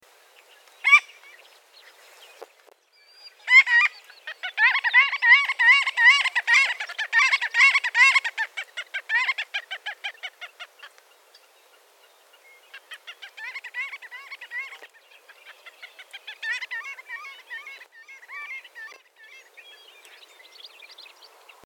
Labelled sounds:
Marbled Godwit (Limosa fedoa)
- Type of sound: call
- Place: Clay County, Minnesota, United States
- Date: 2007-06-13 19:10
- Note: calls from two birds interacting